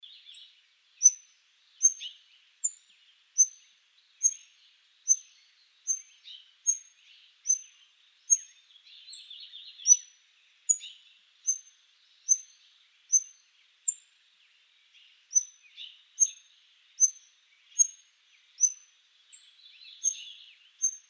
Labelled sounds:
Blue-throated Mountaingem (Lampornis clemenciae)
- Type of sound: song
- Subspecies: bessophilus
- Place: Cave Creek Canyon, Main Fork, Chiricahua Mountains, Cochise County, Arizona, United States
- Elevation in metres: 1500
- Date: 2015-06-18 05:06